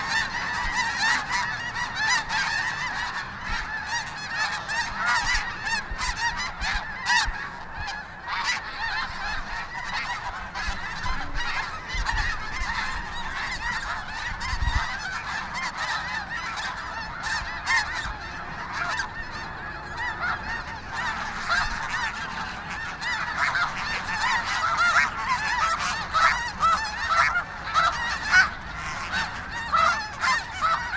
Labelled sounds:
Snow Goose (Anser caerulescens)
- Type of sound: call
- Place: Terra Nova Regional Park, British Columbia, Canada
- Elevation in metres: 0
- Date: 2019-11-02 11:00
- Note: Mono with one Sennheiser ME80. Volume normalized to -3dB